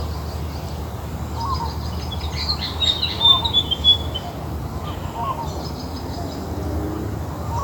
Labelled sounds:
Northern Fantail (Rhipidura rufiventris)
- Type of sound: song
- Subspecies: isura
- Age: adult
- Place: Charles Darwin University, Darwin Municipality, Northern Territory, Australia
- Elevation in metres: 10
- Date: 2021-04-18 07:47
- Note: melody is similar to that of Grey Fantail